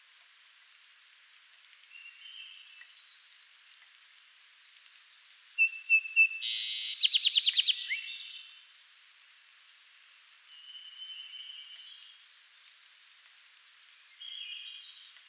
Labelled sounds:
Song Sparrow (Melospiza melodia)
- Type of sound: song